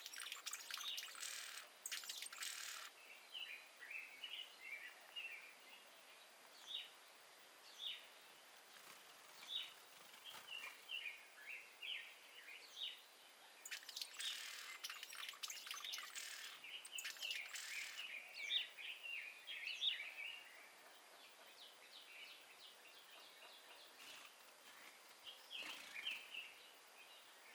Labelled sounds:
Blue-throated Mountaingem (Lampornis clemenciae)
- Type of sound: song